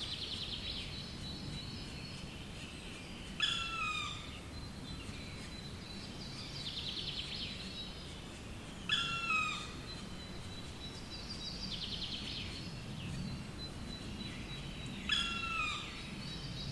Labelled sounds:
Black Woodpecker (Dryocopus martius)